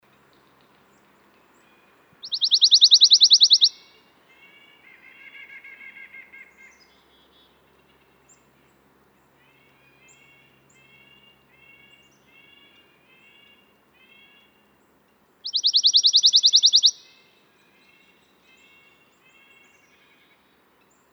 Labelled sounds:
Pine Warbler (Setophaga pinus)
- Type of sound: song
- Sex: male
- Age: adult
- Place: Lancy Brook Wetlands Brookline / Mason, Hillsborough County, New Hampshire, United States
- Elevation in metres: 110
- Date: 2021-04-18 09:00